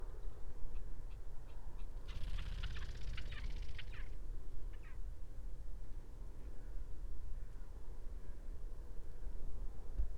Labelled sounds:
Red-legged Partridge (Alectoris rufa)
- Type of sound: call, flight call
- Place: Ryedale District (near Helperthorpe), North Yorkshire, England, United Kingdom
- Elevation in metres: 90
- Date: 2016-12-16 08:06